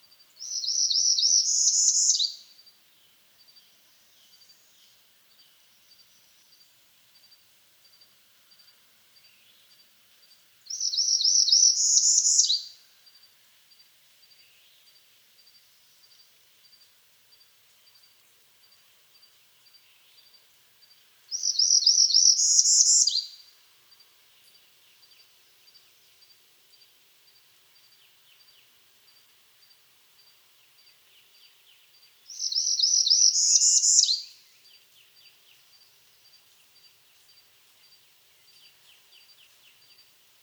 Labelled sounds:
Northern Parula (Setophaga americana)
- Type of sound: song